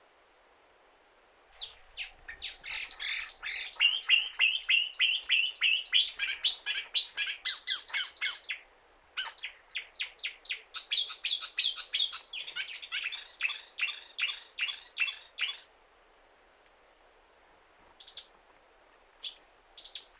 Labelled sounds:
Marsh Warbler (Acrocephalus palustris)
- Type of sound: song